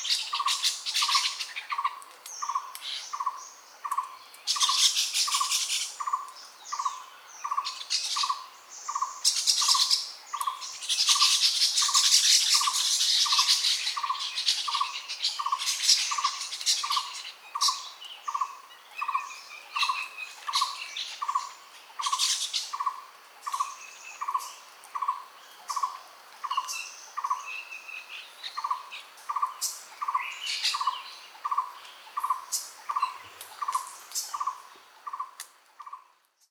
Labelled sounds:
Chestnut-tailed Starling (Sturnia malabarica)
- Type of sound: call